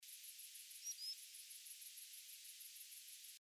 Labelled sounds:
Common Sandpiper (Actitis hypoleucos)
- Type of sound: call, flight call
- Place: Mookerhei, Mook en Middelaar, Limburg, Netherlands
- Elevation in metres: 40
- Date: 2018-09-01 22:33